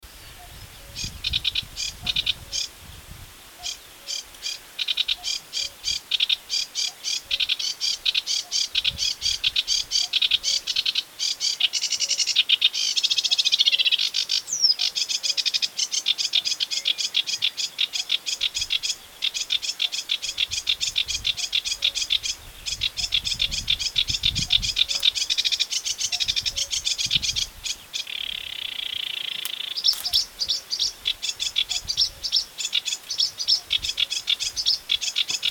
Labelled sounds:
Sedge Warbler (Acrocephalus schoenobaenus)
- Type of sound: song
- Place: Clenchwarton Marsh, Terrington, Norfolk, United Kingdom
- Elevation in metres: 3
- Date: 2010-06-27 08:50
- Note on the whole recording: A male singing from bushes adjoining a wheat field and a small dyke (which it also used to sing from)